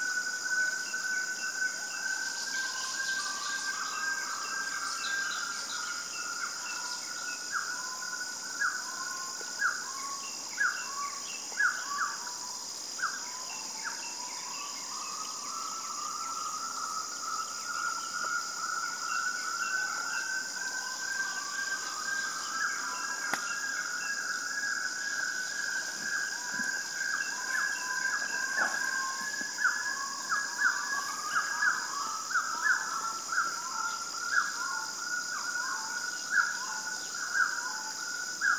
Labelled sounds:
Taiwan Partridge (Arborophila crudigularis)